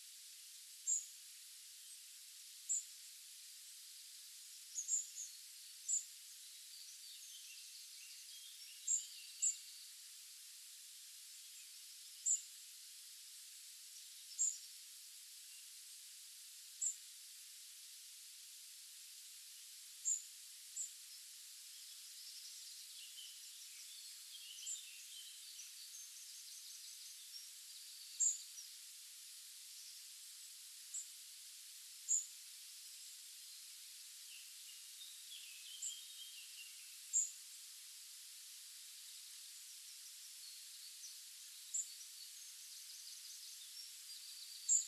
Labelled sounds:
Eurasian Wren (Troglodytes troglodytes)
- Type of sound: begging call